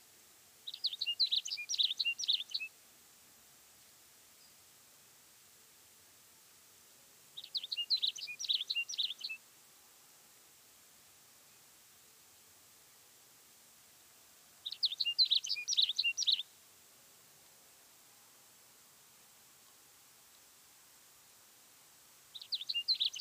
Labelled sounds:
Bell's Sparrow (Artemisiospiza belli)
- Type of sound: song